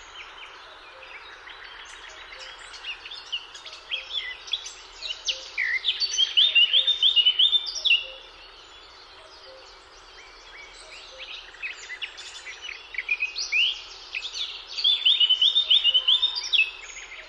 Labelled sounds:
Eurasian Blackcap (Sylvia atricapilla)
- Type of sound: song